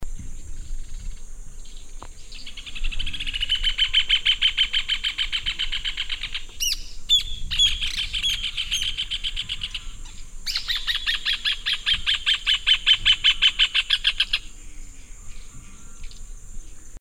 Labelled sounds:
Rufous Hornero (Furnarius rufus)
- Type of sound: song
- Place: Aquidauana, MS. Fazenda Aguapé, Brazil
- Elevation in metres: 120
- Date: 2004-07-15 16:00
- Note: Pasture with scattered trees - first song by single bird which was joined by two more, which all sang together